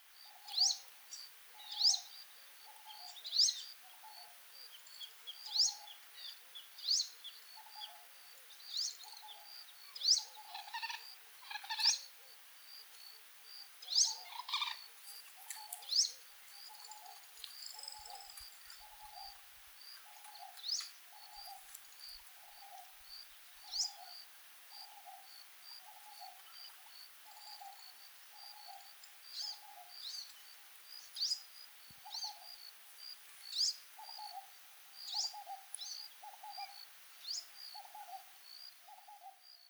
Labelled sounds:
Pygmy Sunbird (Hedydipna platura)
- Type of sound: call
- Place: Réserve Naturelle Communautaire de Dindefelo, Kédougou, Senegal
- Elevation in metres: 240
- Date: 2018-02-28 08:00